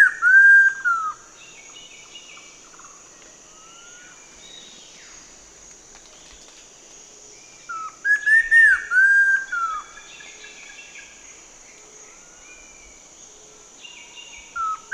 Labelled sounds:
Black-throated Wren-Babbler (Turdinus atrigularis)
- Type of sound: song